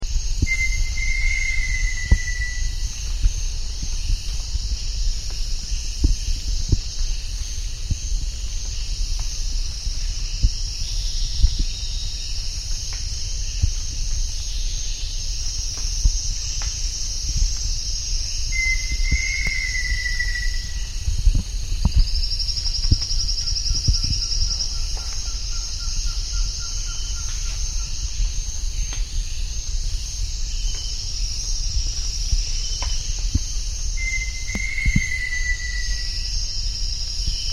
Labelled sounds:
Black-faced Antthrush (Formicarius analis)
- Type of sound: song
- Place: Yuturi Lodge, Orellana, Ecuador
- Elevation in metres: 200
- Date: 2007-07-05 16:00
- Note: As I am used to the Panamanian version of this species, I was stunned to see and hear this bird- Gill & Wright split this species several ways